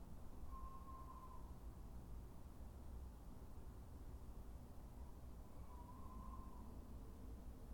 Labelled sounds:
Tawny Owl (Strix aluco)
- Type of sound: call
- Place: Great Britain (near London), Greater London, England, United Kingdom
- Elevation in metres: 70
- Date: 2020-08-08 02:00